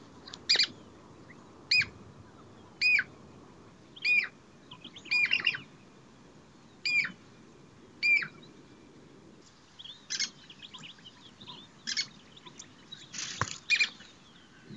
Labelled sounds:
Jacobin Cuckoo (Clamator jacobinus)
- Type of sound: call
- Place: Humansdorp, Western District, Eastern Cape, South Africa
- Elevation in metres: 70
- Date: 2017-10-13 10:00
- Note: Afrikaans name: Bontnuwejaarsvoël